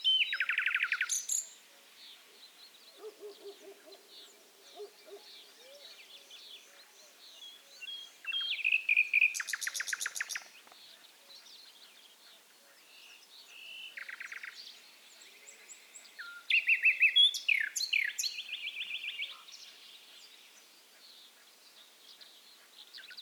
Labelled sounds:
Common Nightingale (Luscinia megarhynchos)
- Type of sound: song